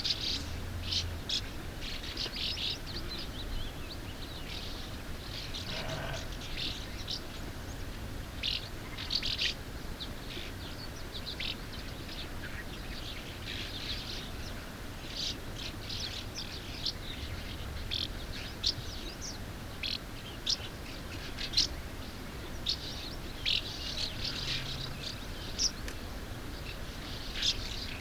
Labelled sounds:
Sand Martin (Riparia riparia)